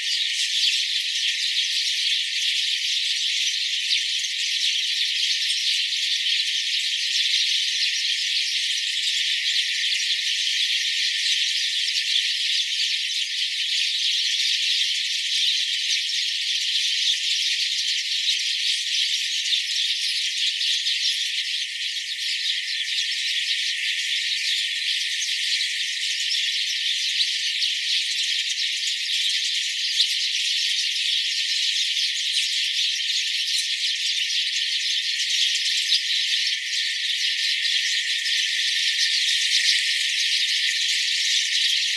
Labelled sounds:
Eurasian Tree Sparrow (Passer montanus)